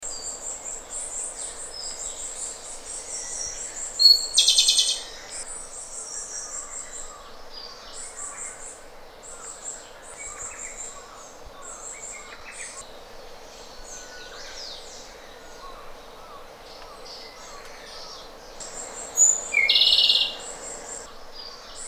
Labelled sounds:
Japanese Robin (Larvivora akahige)
- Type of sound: song
- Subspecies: tanensis
- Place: Miyake-jima, lakeside, Japan
- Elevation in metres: 10
- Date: 2012-06-18 10:50
- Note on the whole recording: Mature deciduous woodland, singing from mid canopy. Same bird as XC155755. This track is two cuts spliced together and has been edited slightly to remove unwanted background noise